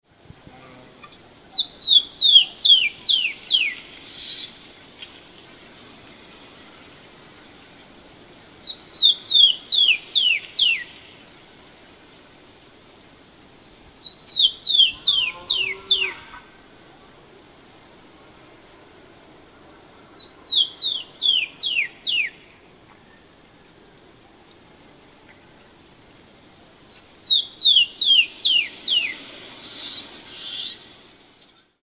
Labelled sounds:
Canyon Wren (Catherpes mexicanus)
- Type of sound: call
- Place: Tarímbaro, Michoacán, Mexico
- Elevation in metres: 2100
- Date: 2019-09-25 15:30